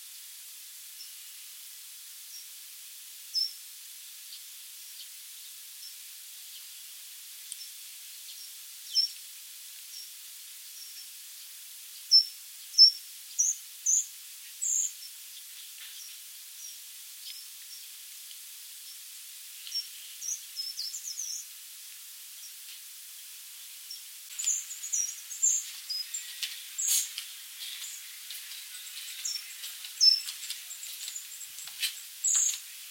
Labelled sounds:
Short-toed Treecreeper (Certhia brachydactyla)
- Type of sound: call